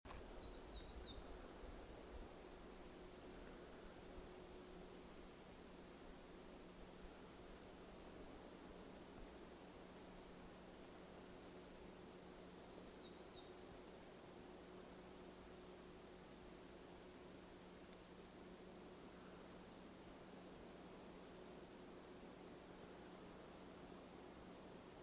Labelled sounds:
Townsend's Warbler (Setophaga townsendi)
- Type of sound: song
- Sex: male
- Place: West beach, Calvert Island, BC, Canada
- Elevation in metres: 0
- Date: 2014-06-05 08:00
- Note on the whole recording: very common song type in this area